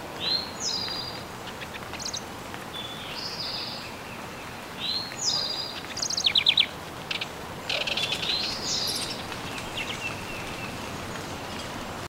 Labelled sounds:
House Wren (Troglodytes aedon)